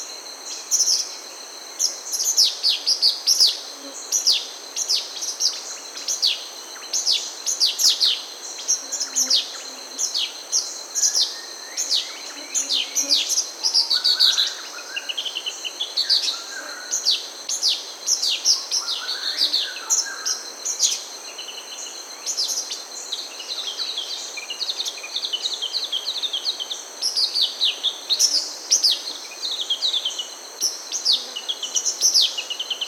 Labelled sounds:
Scaly-crowned Babbler (Malacopteron cinereum)
- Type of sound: alarm call